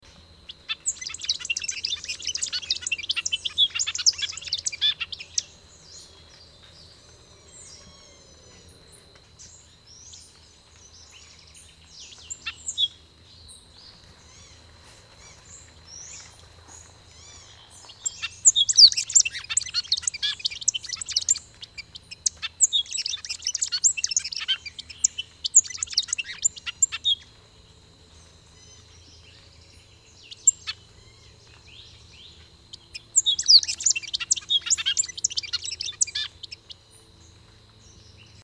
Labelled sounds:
Golden-rumped Euphonia (Chlorophonia cyanocephala)
- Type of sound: song
- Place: El 18, Valle del Cauca, Colombia
- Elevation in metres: 1800
- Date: 2010-06-24 11:30